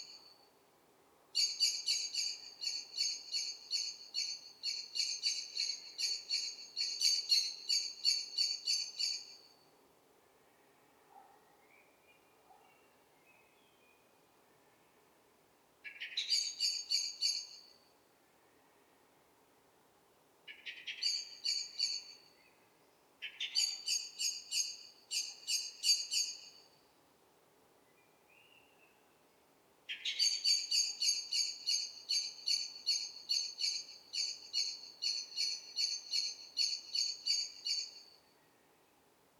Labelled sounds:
Common Blackbird (Turdus merula)